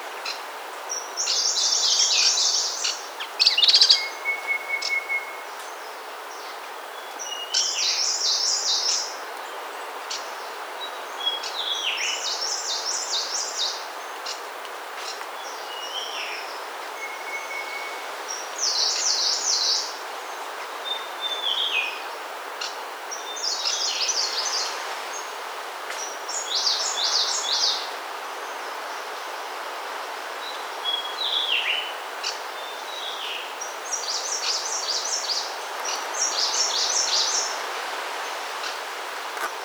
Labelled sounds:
Indochinese Fulvetta (Fulvetta danisi)